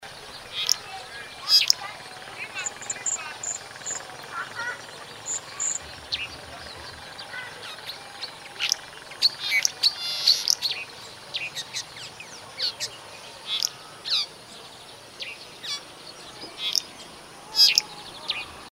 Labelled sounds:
Lesser Striped Swallow (Cecropis abyssinica)
- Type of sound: song
- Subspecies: maxima
- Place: Boseme Inn, Mundemba, Cameroon
- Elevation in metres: 100
- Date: 2012-03-28
- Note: several birds sitting on the lines outside the hotel grounds